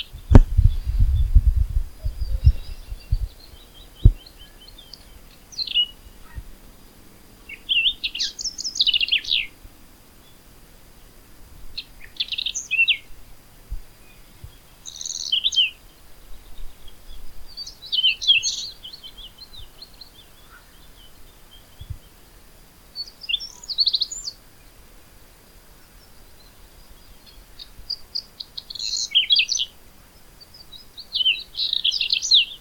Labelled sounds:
Whinchat (Saxicola rubetra)
- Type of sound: song